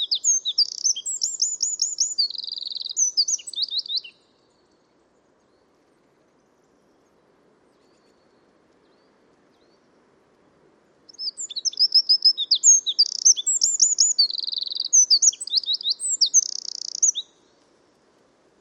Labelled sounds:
Eurasian Wren (Troglodytes troglodytes)
- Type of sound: song